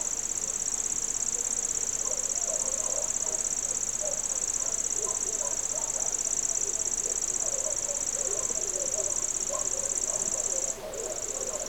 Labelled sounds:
Lanceolated Warbler (Locustella lanceolata)
- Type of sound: song